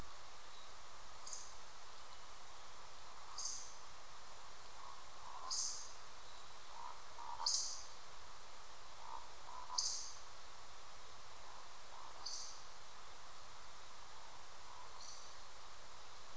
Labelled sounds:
Eurasian Woodcock (Scolopax rusticola)
- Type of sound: song
- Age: adult
- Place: Gmina Lutowiska, Powiat bieszczadzki, Podkarpackie, Poland
- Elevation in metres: 800
- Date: 2020-05-18 22:50
- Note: Automatic record, mixed forest